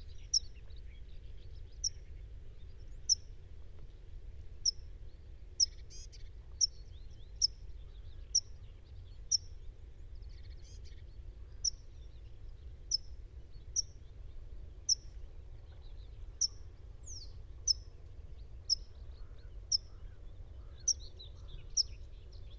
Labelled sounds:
Meadow Pipit (Anthus pratensis)
- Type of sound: alarm call